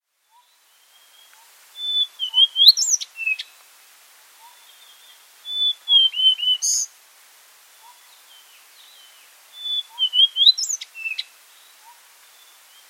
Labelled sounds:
Brown Scrub Robin (Cercotrichas signata)
- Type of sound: song
- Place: Sibuya Private Reserve, Kenton on Sea, Eastern Cape, South Africa
- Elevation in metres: 40
- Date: 2019-11-23 08:20
- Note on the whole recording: Calling from a dense scrub thicket, answered by another bird in the distance